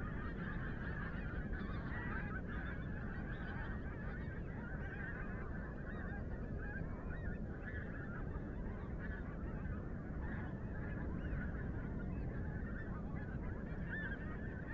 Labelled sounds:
Pink-footed Goose (Anser brachyrhynchus)